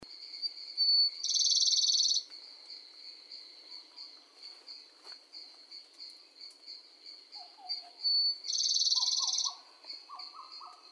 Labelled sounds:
Brown Emutail (Bradypterus brunneus)
- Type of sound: song
- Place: Vohiparara trail, Ranomafana NP, Fianarantsoa Prov., Madagascar
- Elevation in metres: 1300
- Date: 2008-11-18 07:30